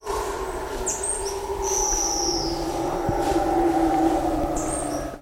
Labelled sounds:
White-crowned Manakin (Pseudopipra pipra)
- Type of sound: song
- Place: Rio Grande forest reserve, Bolívar, Venezuela
- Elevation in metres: 160
- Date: 2015-02-06 00:00